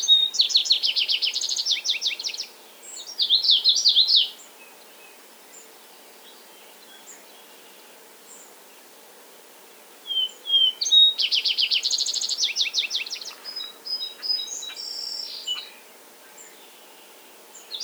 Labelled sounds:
Song Sparrow (Melospiza melodia)
- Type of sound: song